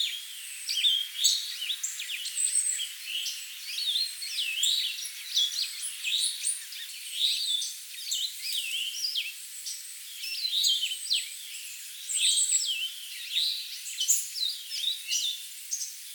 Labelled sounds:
Blue-headed Vireo (Vireo solitarius)
- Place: Hendrix Habitat - Fairview, Williamson County, Tennessee, United States
- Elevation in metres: 260
- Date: 2020-10-27 07:30